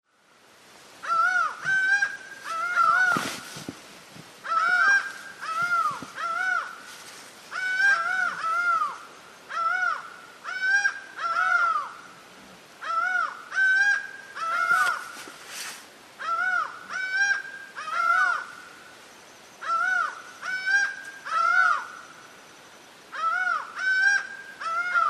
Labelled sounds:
Laughing Falcon (Herpetotheres cachinnans)
- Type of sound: Duet, alarm call, song
- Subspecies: fulvescens
- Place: Reserva Natural La Ceiba (Zapotillo - Loja) Cabeza de Toro, Ecuador
- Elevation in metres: 460
- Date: 2015-12-01 03:40